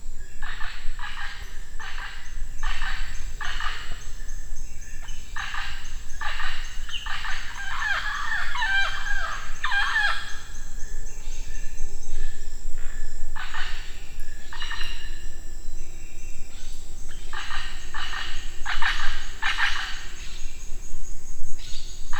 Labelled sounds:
Southern Mealy Amazon (Amazona farinosa)
- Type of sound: song
- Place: Plantation Road, Panama Province, Panama
- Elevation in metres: 140
- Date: 2018-12-23 08:48
- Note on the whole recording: A pair of Mealy Amazons calling overhead while perched. The especially loud calling starting at 1:06 as they left their perches and flew away